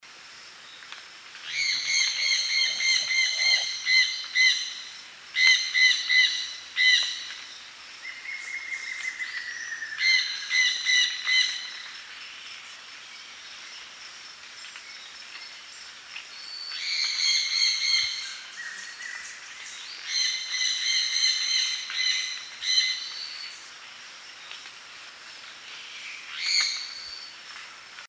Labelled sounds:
Jandaya Parakeet (Aratinga jandaya)
- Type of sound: call
- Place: Serra do Ouro, Estação Ecológica de Murici, Murici, Alagoas, Brazil
- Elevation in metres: 480
- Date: 2002-10-13 6:30
- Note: DCB 432-6C